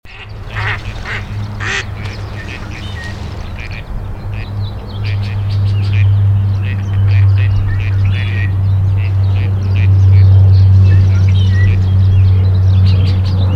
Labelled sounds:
Gadwall (Mareca strepera)
- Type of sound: call
- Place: Whitaker Ponds Nature Park, Portland, Multnomah County, Oregon, United States
- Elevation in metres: 0
- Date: 2019-04-21 15:15